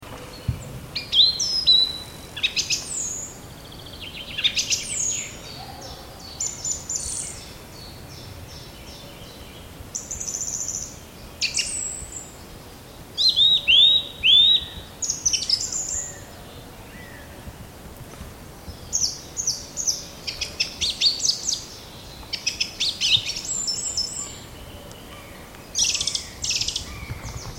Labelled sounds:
Song Thrush (Turdus philomelos)
- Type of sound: song
- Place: Castricum, Castricum, Noord-Holland, Netherlands
- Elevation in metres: 10
- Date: 2013-04-21 10:00